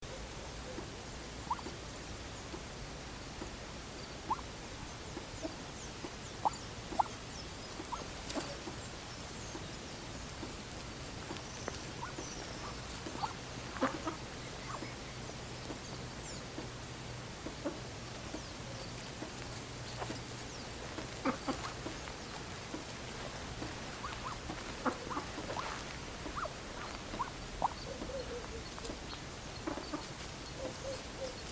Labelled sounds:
Muscovy Duck (Cairina moschata)
- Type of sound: song
- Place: Guatapé, Antioquia, Colombia
- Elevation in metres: 1900
- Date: 2014-01-06 6:53
- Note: Domestic type